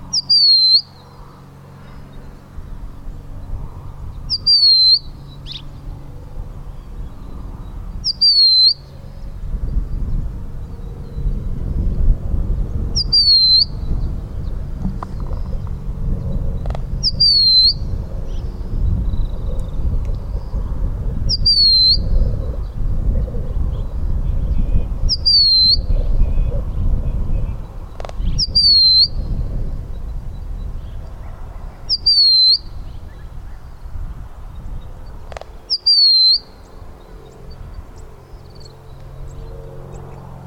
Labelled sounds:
Rufous-naped Lark (Mirafra africana)
- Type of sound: call